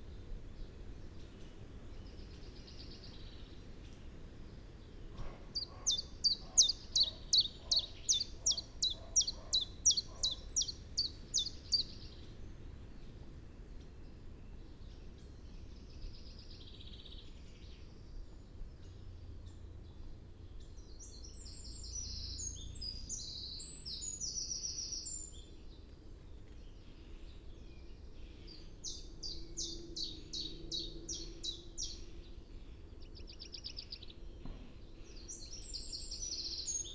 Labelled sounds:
Common Chiffchaff (Phylloscopus collybita)
- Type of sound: song